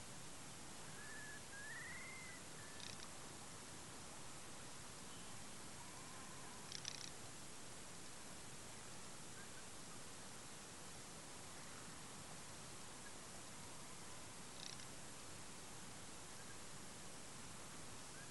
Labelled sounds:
Garganey (Spatula querquedula)
- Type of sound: nocturnal flight call
- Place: Coddstown, Wexford, County Wexford, Ireland
- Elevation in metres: 0
- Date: 2022-05-04 02:00